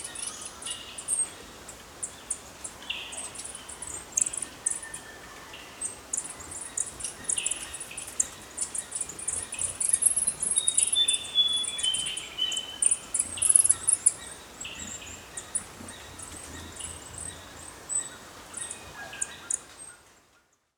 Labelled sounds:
Lovely Fairywren (Malurus amabilis)
- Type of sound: call